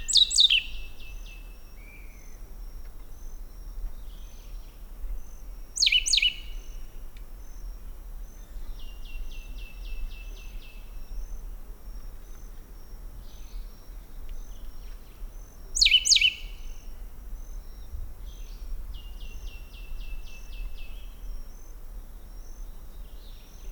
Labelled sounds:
Rusty Sparrow (Aimophila rufescens)
- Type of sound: song